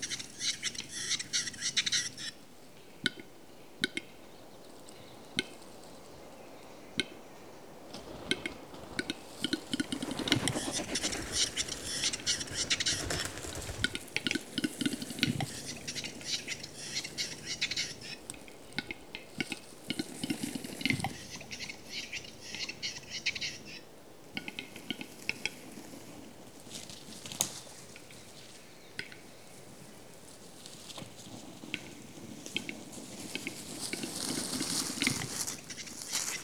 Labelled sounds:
Western Capercaillie (Tetrao urogallus)
- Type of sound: song